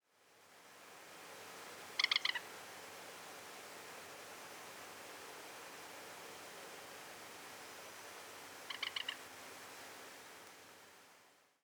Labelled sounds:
Common Moorhen (Gallinula chloropus)
- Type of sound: nocturnal flight call
- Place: Baix Ebre (near L'Ametlla de Mar), Tarragona, Catalunya, Spain
- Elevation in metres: 20
- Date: 2023-04-28 01:00